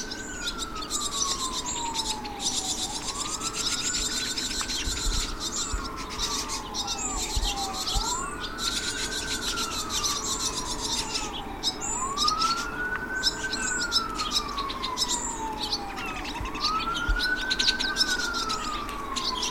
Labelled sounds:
Barn Swallow (Hirundo rustica)
- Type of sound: adults and juveniles Recorded on a Marantz PMD661 recorder using a Sennheiser ME66 microphone. playback-used:no